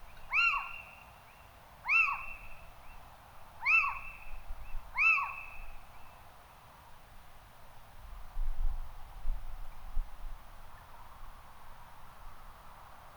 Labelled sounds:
Little Owl (Athene noctua)